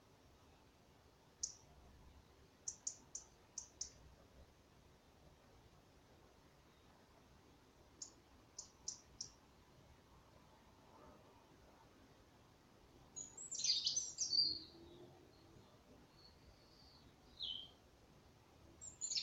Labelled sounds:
European Robin (Erithacus rubecula)
- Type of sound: song
- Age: adult
- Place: Leeuwarden, Leeuwarden, Friesland, Netherlands
- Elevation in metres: 0
- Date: 2020-11-06 5:45